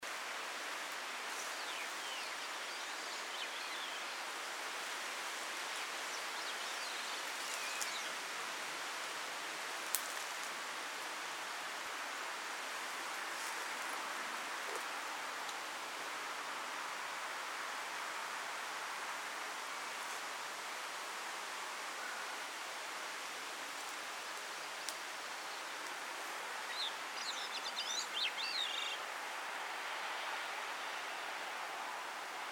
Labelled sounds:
Grey-cheeked Thrush (Catharus minimus)
- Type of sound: call, song
- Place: W Lancaster, Lancaster Co., Pennsylvania, United States
- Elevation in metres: 90
- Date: 2015-05-20 09:30
- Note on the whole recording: Quiet song, possibly in response to playback (but well after), from a migrant (same as in XC244480) in dense understory near creek in disturbed deciduous woodland amid suburb